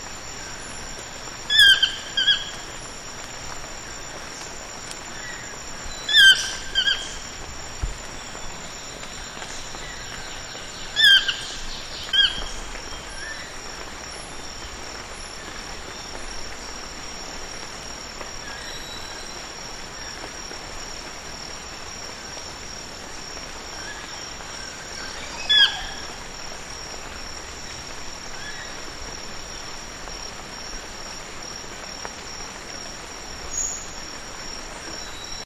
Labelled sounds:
Yellow-throated Toucan (Ramphastos ambiguus)
- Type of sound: song